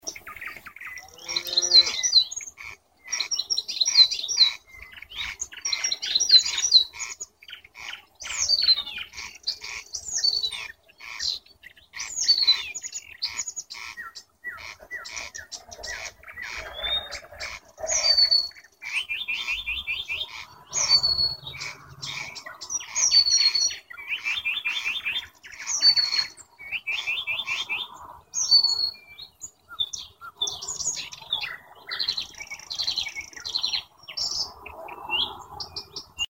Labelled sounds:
Blyth's Reed Warbler (Acrocephalus dumetorum)
- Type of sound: song
- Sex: male
- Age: adult
- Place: Våbäck, Säter Municipality, Dalarnas län, Sweden
- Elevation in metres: 120
- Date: 2017-06-07 00:30
- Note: LG G4 Smartphone. Singing place in tall bushes, at a stream, where Acrocephalus dumetorum was breeding in 2017. The creek flows through a rich stand of reeds mixed with bushes, where the species was breeding, only four hundred meters from the nest in Enbacka the year before. A singing Acrocephalus palustris was also present in the habitat, which can also be heard in the recording, as well as a Crex crex. Audition / processed